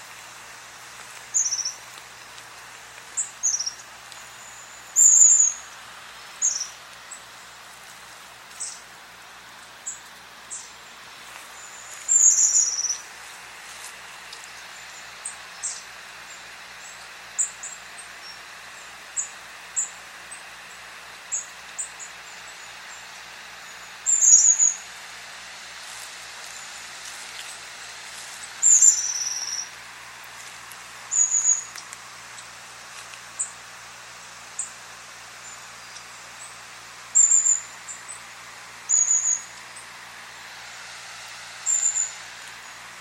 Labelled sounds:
Long-tailed Tit (Aegithalos caudatus)